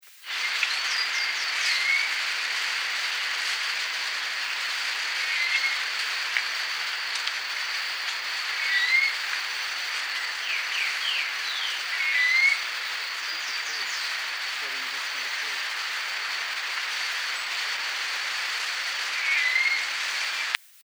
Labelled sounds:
Helmeted Manakin (Antilophia galeata)
- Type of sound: call
- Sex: female
- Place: Casca d'Anta, Parque Nacional da Serra da Canastra, Minas Gerais, Brazil
- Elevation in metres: 850
- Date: 1998-10-21 12:20
- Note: light woodland at visitor centre